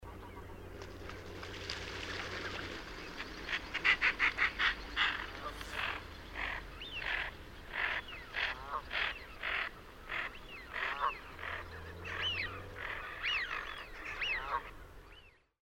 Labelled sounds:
Tufted Duck (Aythya fuligula)
- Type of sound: flight call
- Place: Kleiputten Stuivekenskerke, West-Vlaanderen, Belgium
- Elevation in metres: 0
- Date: 2021-03-02 11:30